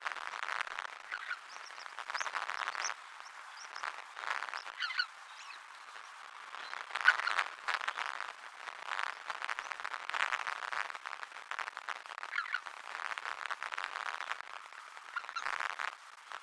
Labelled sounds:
Greater White-fronted Goose (Anser albifrons)
- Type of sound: flight call
- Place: Giessen (near Hungen), Gießen, Hessen, Germany
- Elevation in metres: 130
- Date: 2015-10-11 10:00
- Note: The bird came from Knappensee and flew in an arc back. Looked like a greater white-fronted goose (Anser albifrons), a lesser white-fronted goose (Anser erythropus) had been two days earlier spotted here